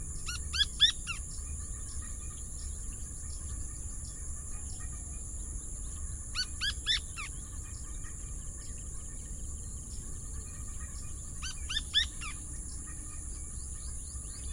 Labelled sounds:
Rufous-breasted Spinetail (Synallaxis erythrothorax)
- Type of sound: song